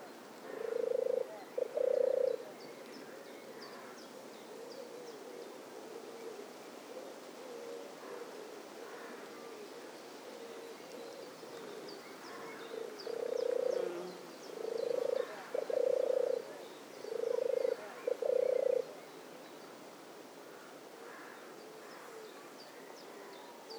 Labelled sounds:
European Turtle Dove (Streptopelia turtur)